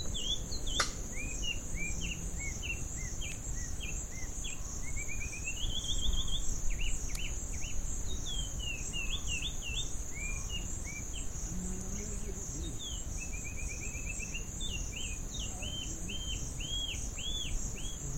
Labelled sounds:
Bearded Scrub Robin (Cercotrichas quadrivirgata)
- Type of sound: song